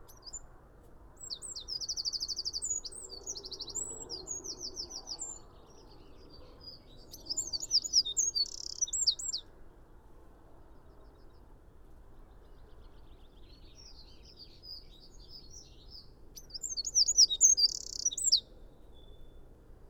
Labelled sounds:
Eurasian Wren (Troglodytes troglodytes)
- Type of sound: song